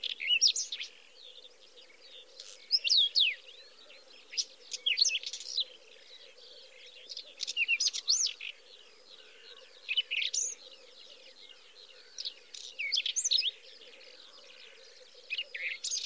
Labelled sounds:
Whinchat (Saxicola rubetra)
- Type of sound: song